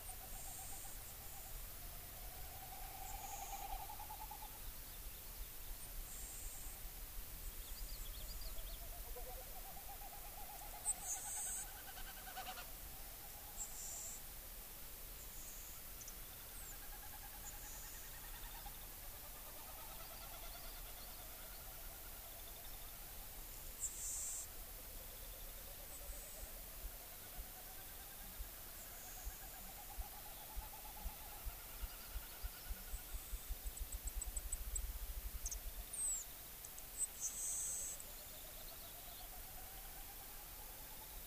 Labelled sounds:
LeConte's Sparrow (Ammospiza leconteii)
- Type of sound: song